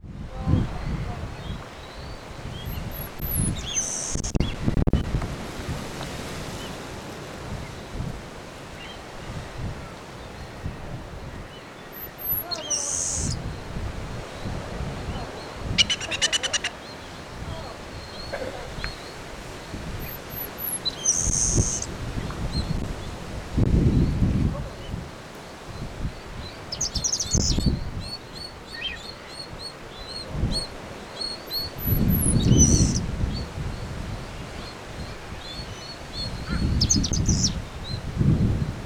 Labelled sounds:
Grey Warbler-Finch (Certhidea fusca)
- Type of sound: song
- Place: Isla Genovesa, Galapagos, Ecuador
- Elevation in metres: 30
- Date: 2011-06-05 12:00